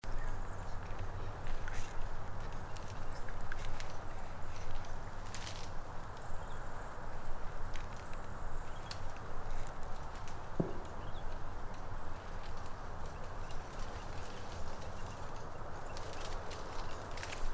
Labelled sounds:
Pine Grosbeak (Pinicola enucleator)
- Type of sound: alarm call, call, flight call
- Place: Jocelyn Hill, Highlands, Vancouver Island, BC, Canada
- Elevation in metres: 350
- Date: 2013-01-19 15:23
- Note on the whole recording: calls from flock of 18 feeding on arbutus berries, then calls of alarmed birds flushed, then flight calls and then sentinel calls of single perched birds Recorded on a Marantz PMD661 recorder using a Sennheiser ME66 microphone